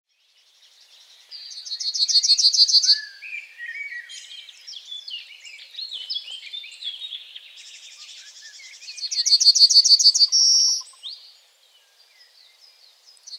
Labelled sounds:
Yellowhammer (Emberiza citrinella)
- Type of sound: call, song
- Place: Lümanda vald, Saaremaa, Estonia
- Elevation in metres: 0
- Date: 2017-06-11 04:25
- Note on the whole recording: Irregular singing. Song type BC. Recorded from webcam Beaver (Kobras), Lümanda vald, Saaremaa, Estonia